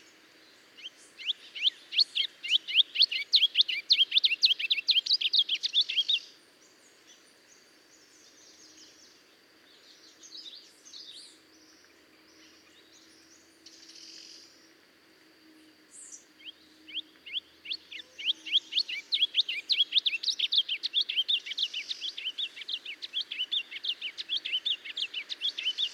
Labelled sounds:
Chiriqui Yellowthroat (Geothlypis chiriquensis)
- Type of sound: song